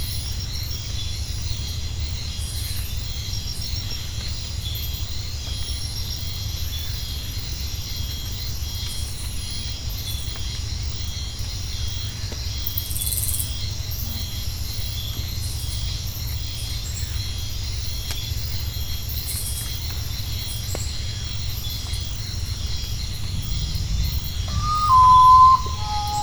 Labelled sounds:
Common Potoo (Nyctibius griseus)
- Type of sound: song